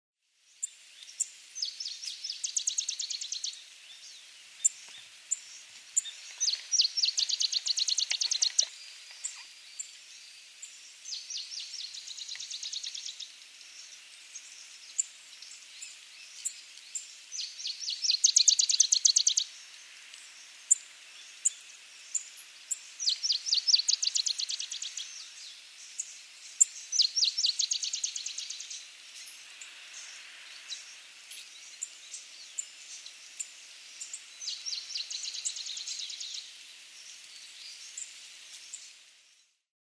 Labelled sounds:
Black-fronted Brushfinch (Atlapetes nigrifrons)
- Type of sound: song
- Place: Chamicero del Perijá Proaves Reserve, Cesar, Colombia
- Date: 2021-11-12 05:45